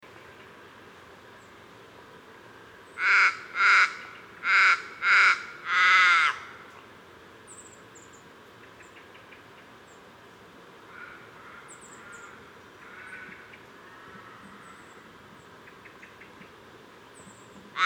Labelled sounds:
Forest Raven (Corvus tasmanicus)
- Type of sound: call
- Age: adult
- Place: Sheffield, Kentish Council, Tasmania, Australia
- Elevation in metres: 260
- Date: 2020-06-26 09:00